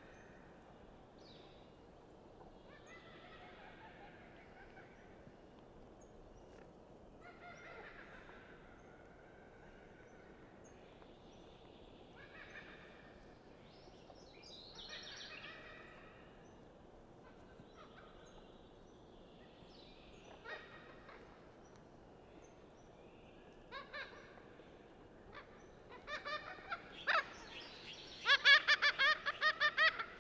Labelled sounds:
Maroon-fronted Parrot (Rhynchopsitta terrisi)
- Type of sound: call